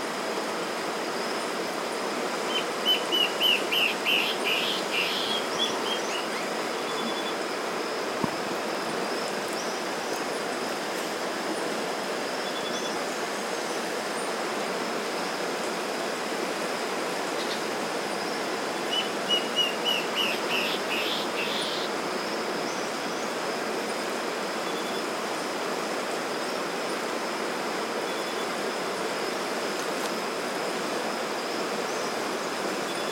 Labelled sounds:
Peruvian Warbling Antbird (Hypocnemis peruviana)
- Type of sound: song